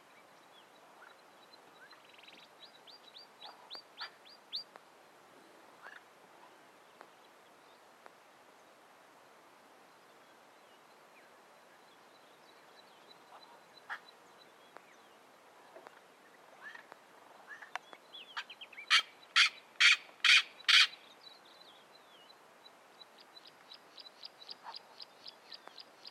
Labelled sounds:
Southern Black Korhaan (Afrotis afra)
- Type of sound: call